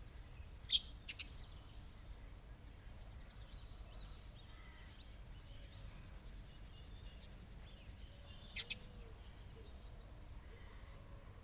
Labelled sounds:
Eurasian Tree Sparrow (Passer montanus)
- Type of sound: call